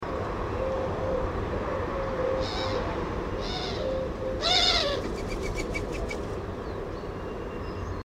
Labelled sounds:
Eurasian Collared Dove (Streptopelia decaocto)
- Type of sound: call, flight call
- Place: Premià de Mar, Spain
- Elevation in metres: 0
- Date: 2020-12-12 08:00